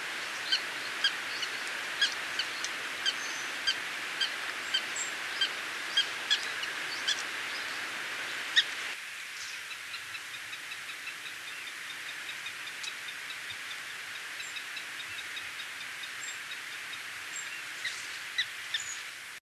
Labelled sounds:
Des Murs's Wiretail (Sylviorthorhynchus desmurii)
- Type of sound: call